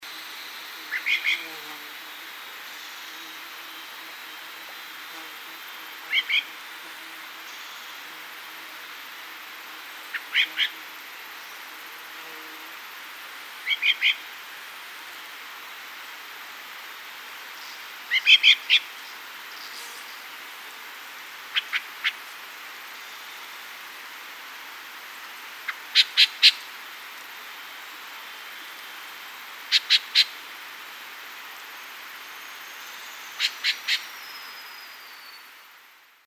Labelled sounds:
Pale-breasted Thrush (Turdus leucomelas)
- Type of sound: call
- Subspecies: leucomelas
- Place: Teresopolis. Alto da Posse, Brazil
- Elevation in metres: 1300
- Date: 2001-03-13 07:47